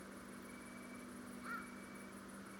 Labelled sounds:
Black-crowned Night Heron (Nycticorax nycticorax)
- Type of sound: nocturnal flight call
- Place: Saint-Junien, Haute-Vienne, Nouvelle-Aquitaine, France
- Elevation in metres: 220
- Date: 2021-09-21 21:50